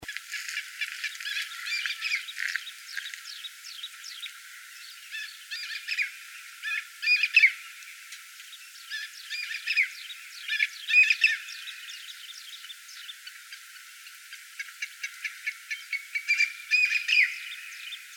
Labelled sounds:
Red-winged Francolin (Scleroptila levaillantii)
- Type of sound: call
- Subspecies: crawshayi
- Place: Chelinda Camp, Nyika National Park, Malawi
- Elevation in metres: 2300
- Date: 2017-11-29 08:00